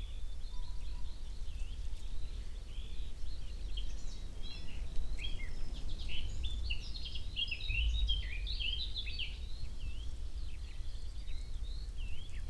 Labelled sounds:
Eurasian Blackcap (Sylvia atricapilla)
- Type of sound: song